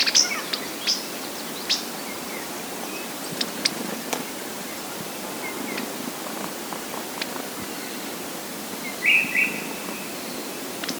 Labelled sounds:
Brown Tinamou (Crypturellus obsoletus)
- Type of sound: song